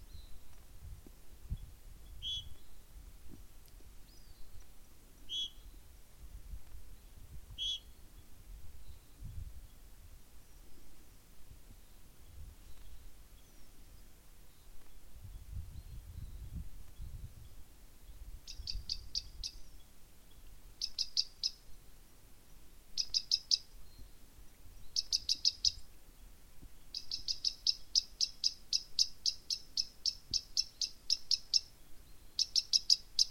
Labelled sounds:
Scarlet-tufted Sunbird (Nectarinia johnstoni)
- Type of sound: call